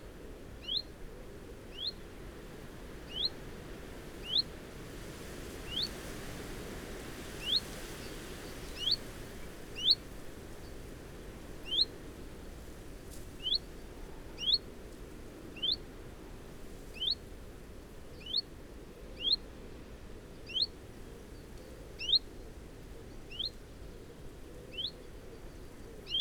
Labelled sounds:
Willow Warbler (Phylloscopus trochilus)